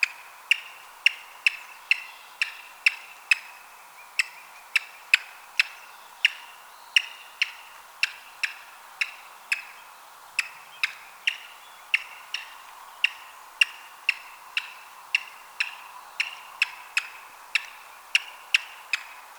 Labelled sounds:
Black-backed Woodpecker (Picoides arcticus)
- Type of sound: call